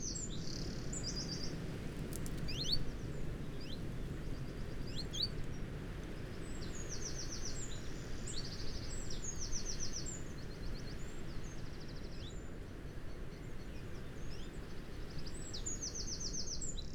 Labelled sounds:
Common Chiffchaff (Phylloscopus collybita)
- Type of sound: call
- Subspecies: collybita
- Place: Ryedale District (near West Lutton), North Yorkshire, England, United Kingdom
- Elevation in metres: 110
- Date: 2024-04-11 06:05